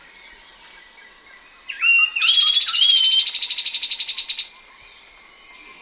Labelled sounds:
Grey-headed Babbler (Stachyris poliocephala)
- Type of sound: call, song
- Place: Borneo Rainforest Lodge, Danum Valley, Sabah, Borneo, Malaysia
- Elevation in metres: 170
- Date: 2015-11-09 07:00